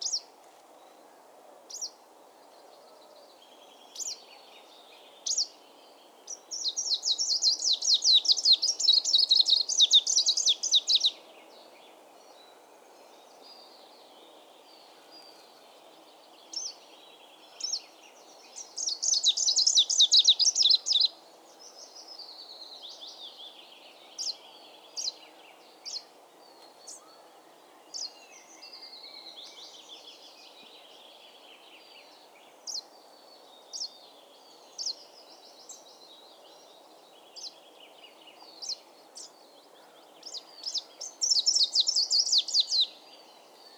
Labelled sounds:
Greenish Warbler (Phylloscopus trochiloides)